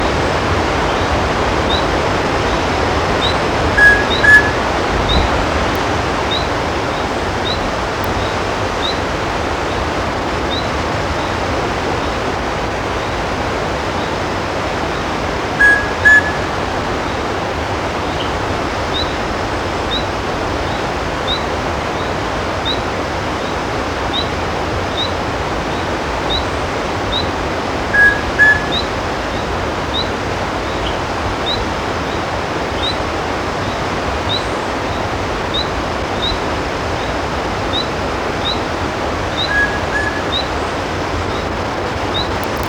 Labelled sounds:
Rufous-breasted Antthrush (Formicarius rufipectus)
- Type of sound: song
- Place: San Pedro (i.e. Cock of the Rock Lodge), Manu Road (1500-1700), Peru
- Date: 2001-10-18
- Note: Response to playback. Bird approached on playback. three songs in response to whistled song. Habitat: Montane forest (>1000 m asl), Roadside. Ref: CR01B470